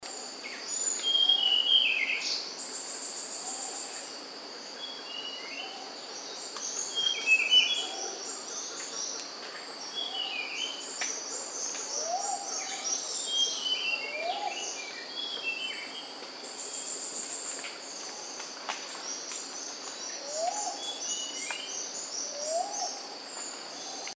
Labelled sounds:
Sulawesi Blue Flycatcher (Cyornis omissus)
- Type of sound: song
- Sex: male
- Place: Gunung Mahawu, Minahasa, North Sulawesi, Indonesia
- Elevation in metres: 1300
- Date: 2014-08-21 06:10